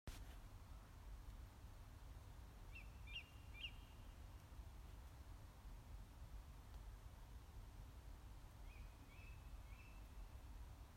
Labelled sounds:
Tawny Owl (Strix aluco)
- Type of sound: call
- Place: Uppsala, Uppsala län, Sweden
- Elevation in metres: 20
- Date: 2019-10-20 20:00